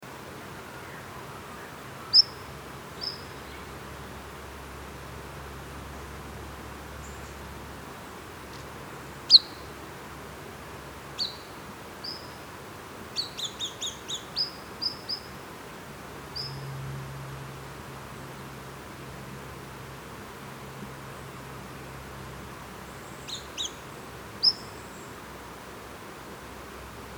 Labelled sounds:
Black-headed Honeyeater (Melithreptus affinis)
- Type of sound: call
- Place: Latrobe, Latrobe Council, Tasmania, Australia
- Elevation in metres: 10
- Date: 2020-06-02 09:00